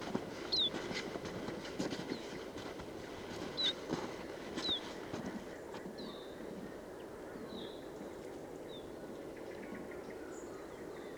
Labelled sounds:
Eurasian Siskin (Spinus spinus)
- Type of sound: call
- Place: Saint-Quentin-en-Tourmont, Somme, Picardy, France
- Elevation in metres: 10
- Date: 2018-12-27 09:00